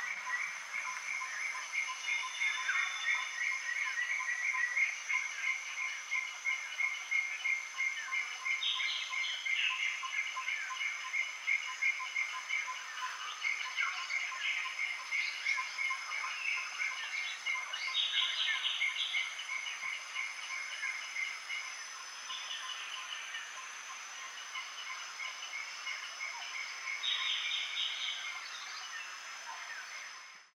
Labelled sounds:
Black-throated Apalis (Apalis jacksoni)
- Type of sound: song